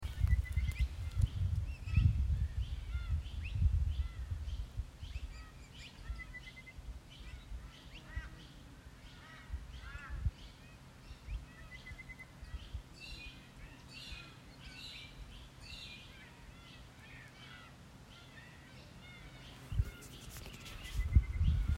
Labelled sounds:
Red-browed Pardalote (Pardalotus rubricatus)
- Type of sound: song
- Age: adult
- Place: Lakefield, Cook Shire, Queensland, Australia
- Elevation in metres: 30
- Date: 2022-09-27 12:30
- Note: A bird feeding in an isolated tree near the ranger station. It was very hard to spot despite the foliage being sparse